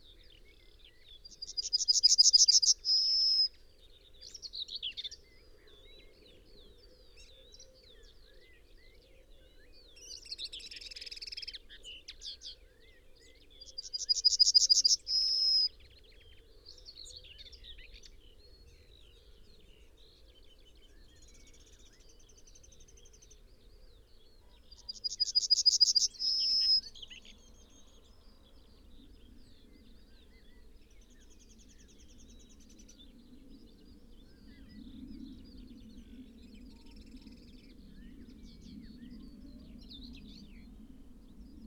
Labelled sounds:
Yellowhammer (Emberiza citrinella)
- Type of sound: song